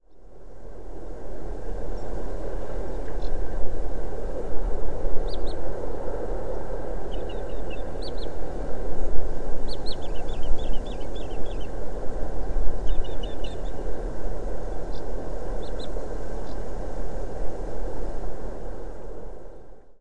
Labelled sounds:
Wood Sandpiper (Tringa glareola)
- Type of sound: flight call
- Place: Landsort, Nynäshamn Municipality, Stockholms län, Sweden
- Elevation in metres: 10
- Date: 2021-08-20 07:30